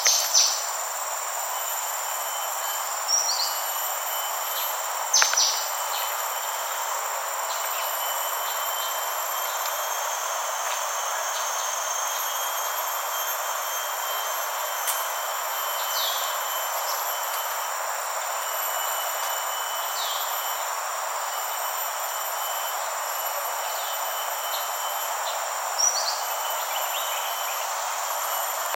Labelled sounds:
Black-winged Flycatcher-shrike (Hemipus hirundinaceus)
- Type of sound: call
- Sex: male
- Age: adult
- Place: Ayer Keroh Botanical Garden, Melaka, Peninsular Malaysia, Malaysia
- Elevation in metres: 30
- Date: 2022-12-07 17:00